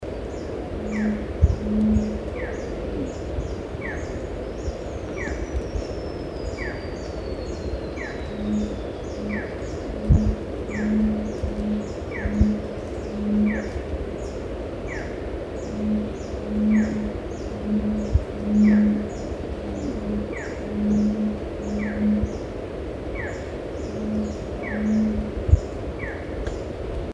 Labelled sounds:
Red-ruffed Fruitcrow (Pyroderus scutatus)
- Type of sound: song
- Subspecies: scutatus
- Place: Intervales State Park. Residential area, Brazil
- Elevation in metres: 850
- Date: 2002-08-12 08:21
- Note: secondary montane forest